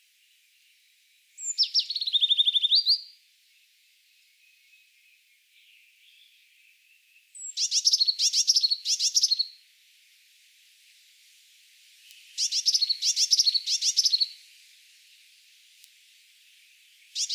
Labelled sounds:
Azure Tit (Cyanistes cyanus)